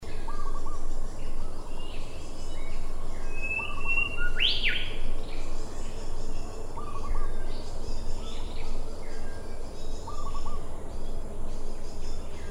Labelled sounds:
Mangrove Whistler (Pachycephala cinerea)
- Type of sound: song
- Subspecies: cinerea
- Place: Lukut Mangroves, Negri Sembilan, Malaysia
- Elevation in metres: 2
- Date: 2011-05-05 07:30